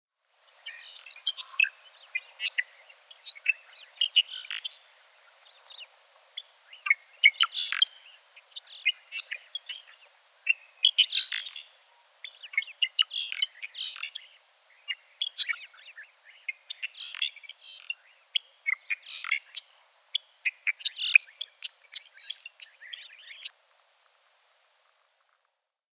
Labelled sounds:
Brown Songlark (Cincloramphus cruralis)
- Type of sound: song
- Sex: male
- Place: Tibooburra, Unincorporated Far West, New South Wales, Australia
- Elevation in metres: 130
- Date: 2020-08-27 08:30
- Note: Typical display flight song from male